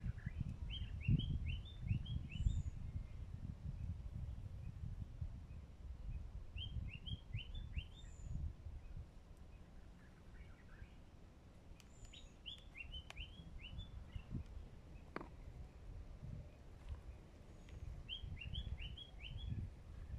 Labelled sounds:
Little Grey Greenbul (Eurillas gracilis)
- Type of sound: song
- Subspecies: extrema
- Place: Mambah-Kaba, Margibi, Liberia
- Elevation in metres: 10
- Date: 2022-02-13 08:00